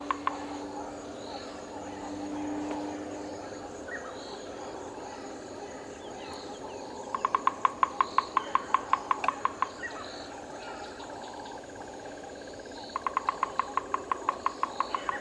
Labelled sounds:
Bearded Woodpecker (Chloropicus namaquus)
- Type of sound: drumming
- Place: Hoedspruit, South Africa
- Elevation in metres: 550
- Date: 2021-02-18 07:30
- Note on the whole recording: Black-backed Jackal yowling near beginning. Aircraft and traffic noise impacts on recording